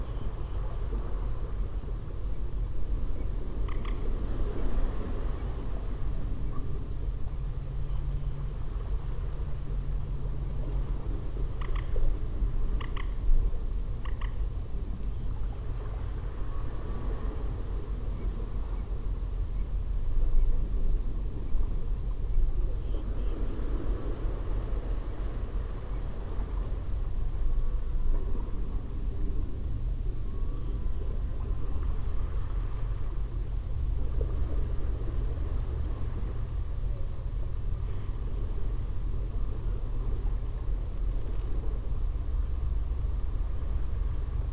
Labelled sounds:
Common Moorhen (Gallinula chloropus)
- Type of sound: nocturnal flight call
- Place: Ta' Sannat, Malta
- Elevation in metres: 15
- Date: 2021-02-27 01:00